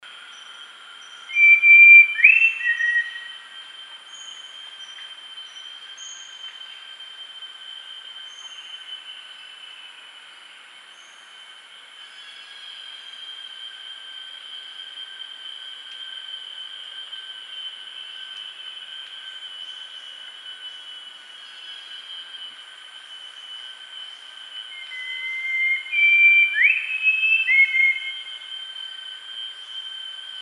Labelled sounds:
Rufous-crowned Babbler (Malacopteron magnum)
- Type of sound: song
- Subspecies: saba
- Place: Rainforest Discovery Center, Sepilok, Sabah, Borneo, Malaysia
- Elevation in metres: 20
- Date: 2019-03-12 09:02